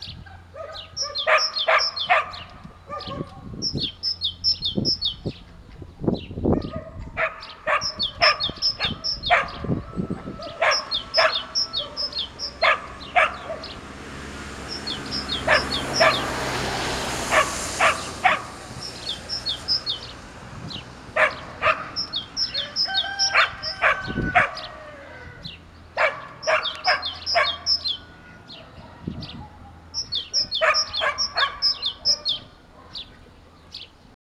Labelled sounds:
Great Tit (Parus major)
- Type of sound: song